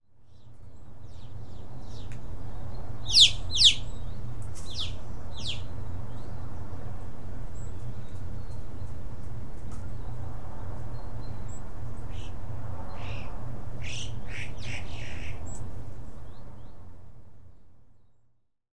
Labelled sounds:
Alpine Chough (Pyrrhocorax graculus)
- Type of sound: call
- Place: Gimillan, Cogne, Valle d'Aosta, Italy
- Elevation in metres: 1775
- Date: 2021-02-17 09:59